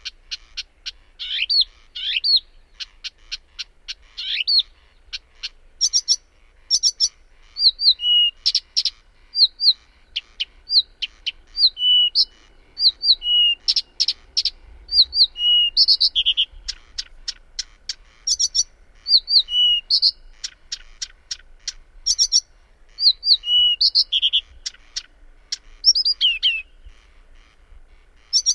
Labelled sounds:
Blyth's Reed Warbler (Acrocephalus dumetorum)
- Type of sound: song